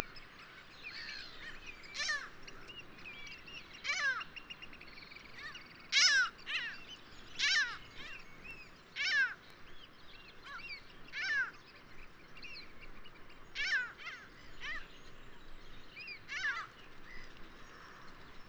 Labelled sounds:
Mediterranean Gull (Ichthyaetus melanocephalus)
- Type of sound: call
- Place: Ladys Island Chruch (near Our lady's Island), Wexford, County Wexford, Ireland
- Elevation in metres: 10
- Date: 2024-03-15 18:30